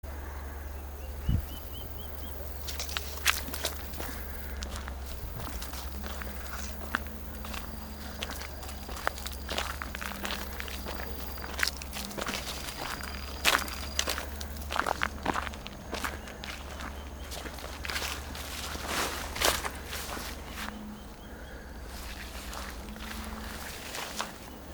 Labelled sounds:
Square-tailed Drongo-Cuckoo (Surniculus lugubris)
- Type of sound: song
- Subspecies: barussarum
- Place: Krông Bông, Đắk Lắk, Vietnam
- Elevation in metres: 650
- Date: 2015-12-23 08:00